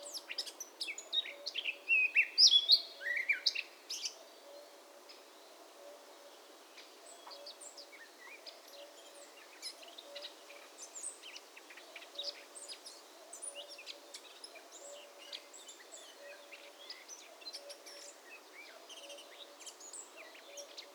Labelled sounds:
Eurasian Blackcap (Sylvia atricapilla)